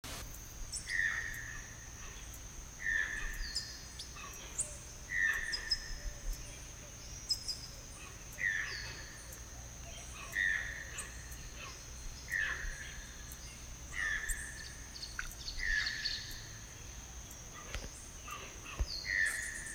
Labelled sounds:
Channel-billed Toucan (Ramphastos vitellinus)
- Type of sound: song
- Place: Centro de Investigación y Conservación de Río Los Amigos (CICRA), Peru
- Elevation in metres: 260
- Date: 2018-05-23 06:30